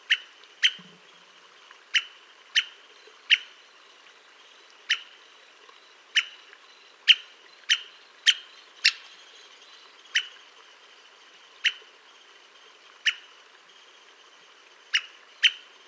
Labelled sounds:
American Three-toed Woodpecker (Picoides dorsalis)
- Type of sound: call